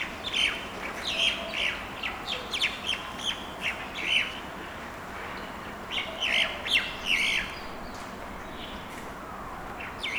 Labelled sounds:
Crested Myna (Acridotheres cristatellus)